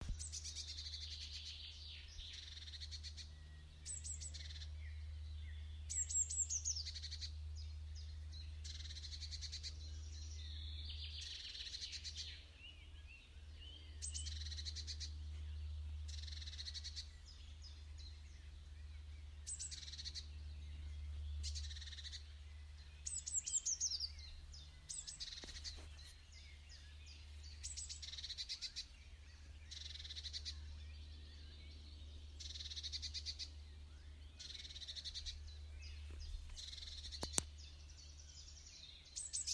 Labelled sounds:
Eurasian Blue Tit (Cyanistes caeruleus)
- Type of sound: song
- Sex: male
- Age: adult
- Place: Lund Municipality, Skåne län, Sweden
- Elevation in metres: 20
- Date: 2020-05-26 08:30